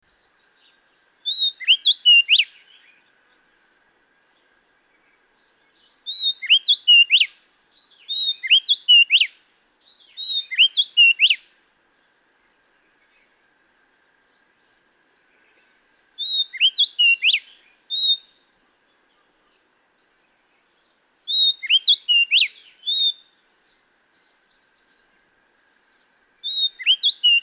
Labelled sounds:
Spot-breasted Wren (Pheugopedius maculipectus)
- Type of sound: song
- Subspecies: umbrinus
- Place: Limonar track, above Mapastepec, Chiapas, Mexico
- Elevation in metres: 300
- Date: 2015-03-31 09:30
- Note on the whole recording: natural vocalization; songs from a pair of birds moving low through dense growth at the edge of a shade coffee plantation